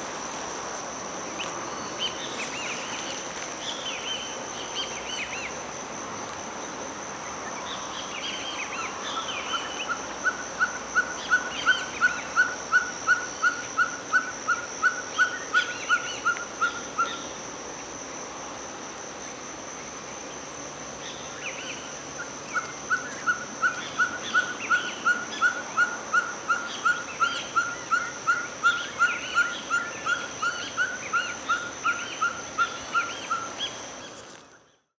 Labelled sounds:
Ferruginous Pygmy Owl (Glaucidium brasilianum)
- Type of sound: song